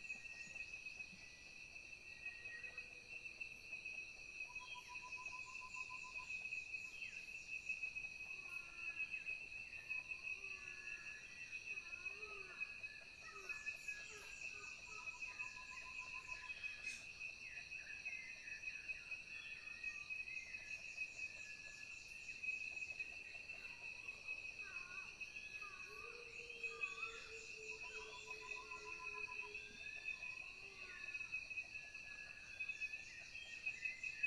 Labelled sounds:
Blue-headed Crested Flycatcher (Trochocercus nitens)
- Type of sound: song